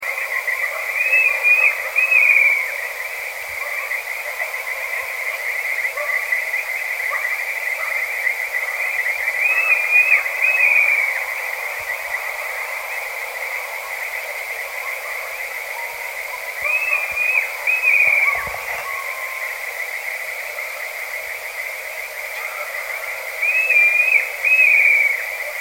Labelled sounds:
Montane Nightjar (Caprimulgus poliocephalus)
- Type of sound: song
- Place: Nyandarua, Kenya
- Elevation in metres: 2500
- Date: 2016-03-14 21:30
- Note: Recording obtained with a farm in Nyandarua, Kenya